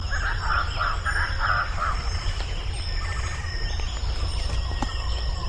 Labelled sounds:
Crimson-crested Woodpecker (Campephilus melanoleucos)
- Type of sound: call
- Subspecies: melanoleucos
- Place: Bacia 69, Santarem, PA, Brazil
- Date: 2011-01-12